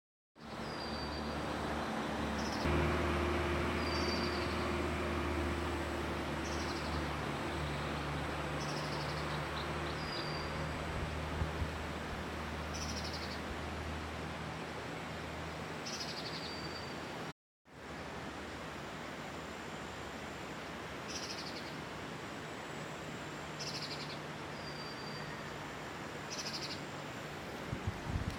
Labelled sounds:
Grey-breasted Spiderhunter (Arachnothera modesta)
- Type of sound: flight call
- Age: adult
- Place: Sumatra, Kabupaten Lima Puluh Kota, Sumatera Barat, Indonesia
- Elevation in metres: 850
- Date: 2021-05-30 06:30
- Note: Two birds, probably male fighting over teritory. After short chasing, one male start calling from where it perching